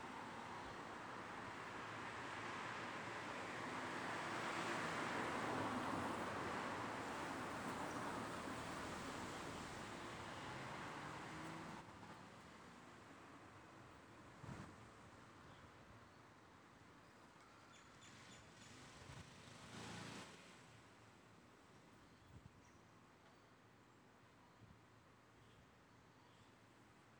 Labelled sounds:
Common Myna (Acridotheres tristis)
- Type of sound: song